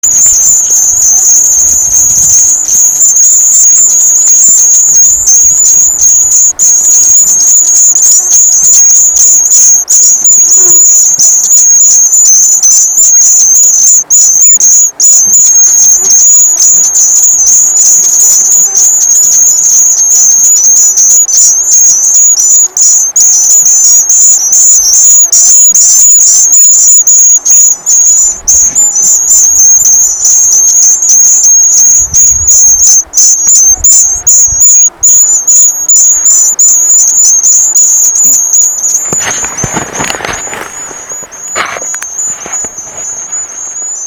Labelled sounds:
Siberian Nuthatch (Sitta arctica)
- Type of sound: begging call
- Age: nestling
- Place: Momskiy Natsional'nyy Ulus, Sakha Republic, Russian Federation
- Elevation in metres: 480
- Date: 2021-06-14 15:00
- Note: From the hollow